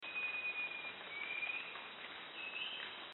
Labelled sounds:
Brown-winged Schiffornis (Schiffornis turdina)
- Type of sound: song
- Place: Ome Ecological Station, Purite River, Amazonas dep. 70 Km N of Leticia, Colombia
- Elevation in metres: 110
- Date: 2009-08-06 07:50